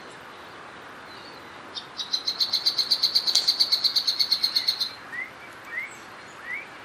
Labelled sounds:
Little Woodpecker (Veniliornis passerinus)
- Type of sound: song
- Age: adult
- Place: Setor Samambaia, mata seca, perto da UFG-Agronomia, Goiânia-Goiás, Brazil
- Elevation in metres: 750
- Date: 2020-09-26 6:45